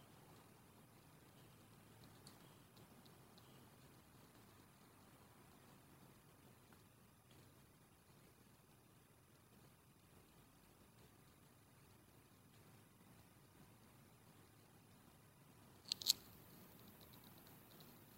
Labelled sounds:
Tawny Owl (Strix aluco)
- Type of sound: call